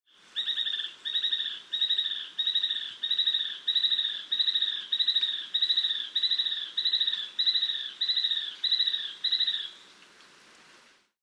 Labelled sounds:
Perija Tapaculo (Scytalopus perijanus)
- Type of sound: call
- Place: Chamicero del Perijá Proaves Reserve, Cesar, Colombia
- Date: 2021-11-11 14:00